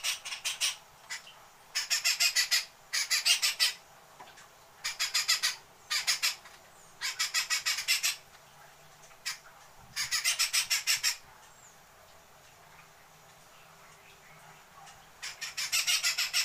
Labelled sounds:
Rufous-backed Wren (Campylorhynchus capistratus)
- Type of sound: song